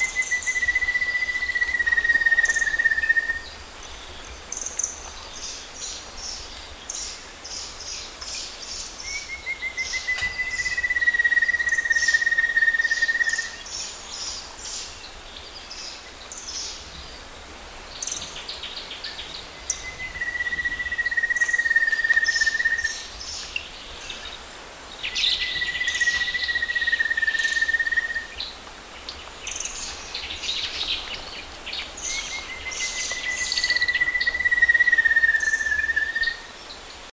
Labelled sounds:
Helmet Vanga (Euryceros prevostii)
- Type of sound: song